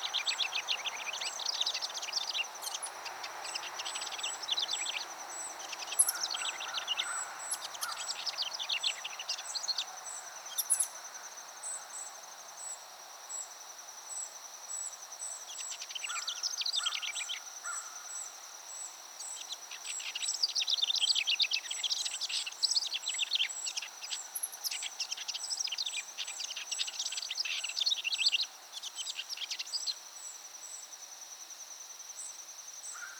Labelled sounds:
House Wren (Troglodytes aedon)
- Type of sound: song